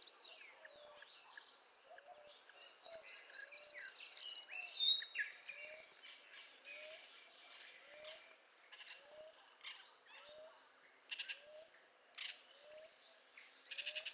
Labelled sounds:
Brown-crested Flycatcher (Myiarchus tyrannulus)
- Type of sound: call